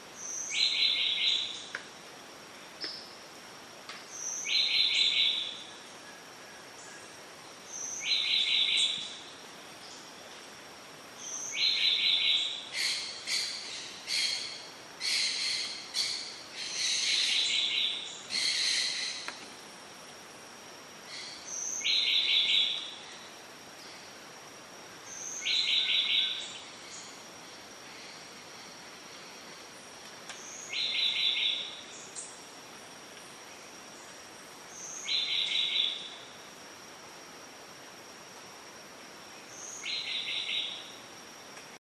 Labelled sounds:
White-breasted Wood Wren (Henicorhina leucosticta)
- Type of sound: song